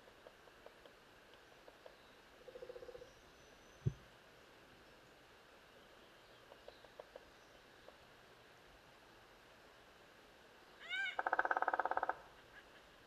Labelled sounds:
Acorn Woodpecker (Melanerpes formicivorus)